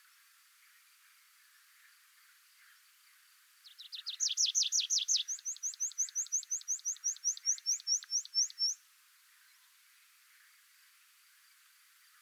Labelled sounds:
Tree Pipit (Anthus trivialis)
- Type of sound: song